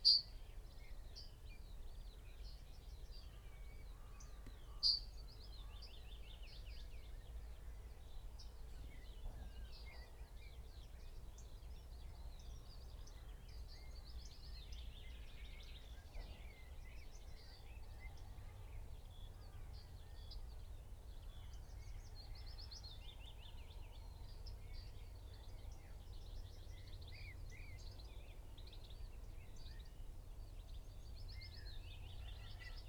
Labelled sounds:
Willow Warbler (Phylloscopus trochilus)
- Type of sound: song